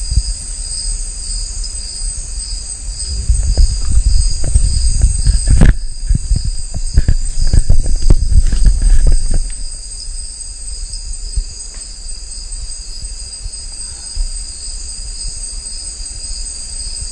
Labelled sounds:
Tawny-bellied Screech Owl (Megascops watsonii)
- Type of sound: song